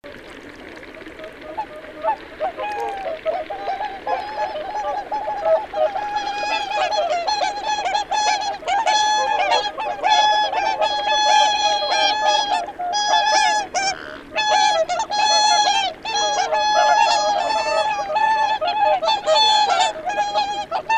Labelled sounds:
Whooper Swan (Cygnus cygnus)
- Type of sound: song
- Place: Zatoka Gdańska, Poland
- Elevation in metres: 0
- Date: 2014-11-11 14:20